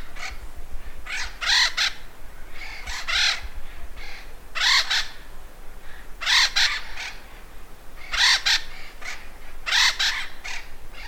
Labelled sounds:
Acorn Woodpecker (Melanerpes formicivorus)
- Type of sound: call